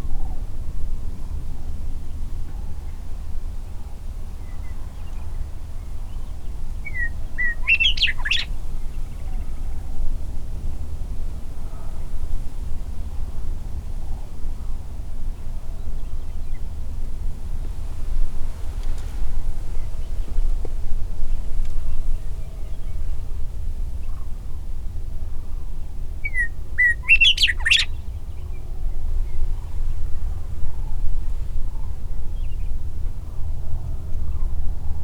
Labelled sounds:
Western Meadowlark (Sturnella neglecta)
- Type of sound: song